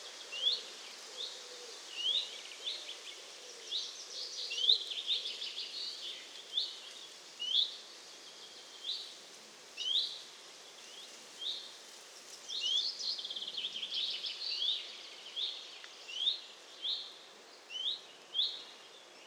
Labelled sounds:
Common Chiffchaff (Phylloscopus collybita)
- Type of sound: call, incurvated call
- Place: Forêt Domaniale de Rambouillet (near Gambaiseuil), Yvelines, Île-de-France, France
- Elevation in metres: 170
- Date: 2020-06-27 12:00